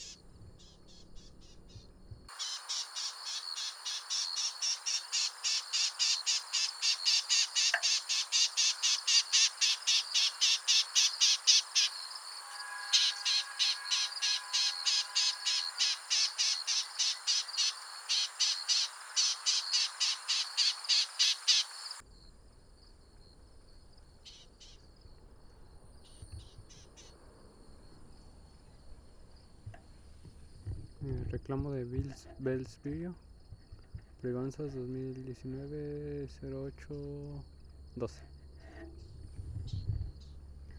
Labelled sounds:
Bell's Vireo (Vireo bellii)
- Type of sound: call
- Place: Privanzas Los Mochis Ahome, Sinaloa, Mexico
- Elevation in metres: 10
- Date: 2019-08-12 07:30